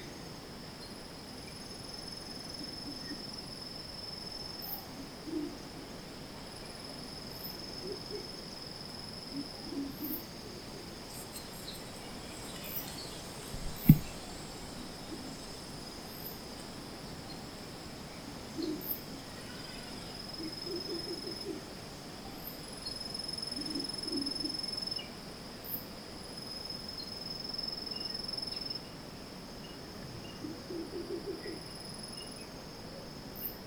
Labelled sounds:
Vanuatu Imperial Pigeon (Ducula bakeri)
- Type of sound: call